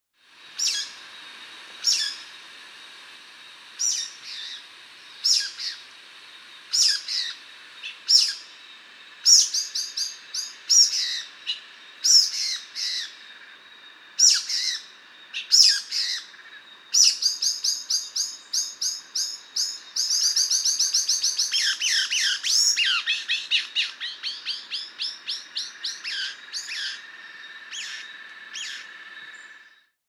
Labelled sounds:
Carmiol's Tanager (Chlorothraupis carmioli)
- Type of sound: song
- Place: Las Heliconias Lodge, Alajuela, Costa Rica
- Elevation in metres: 800
- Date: 2010-03-26 08:00